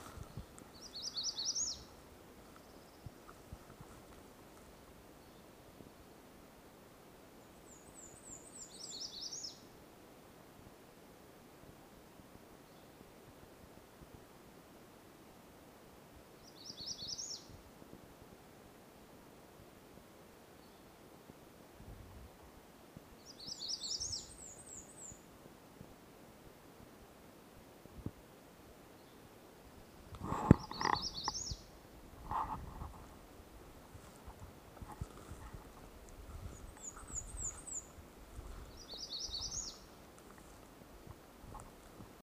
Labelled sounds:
Magnolia Warbler (Setophaga magnolia)
- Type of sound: song